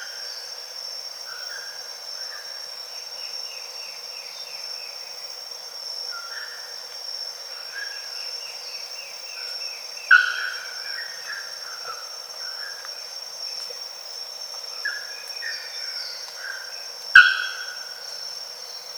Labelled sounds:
Bare-throated Bellbird (Procnias nudicollis)
- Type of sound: song